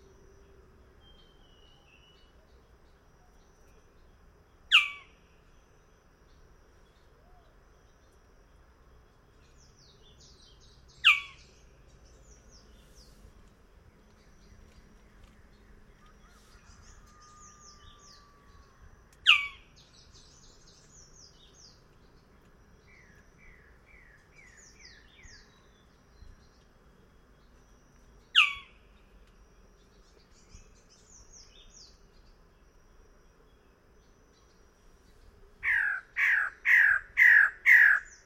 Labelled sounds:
Magnificent Bird-of-paradise (Diphyllodes magnificus)
- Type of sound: call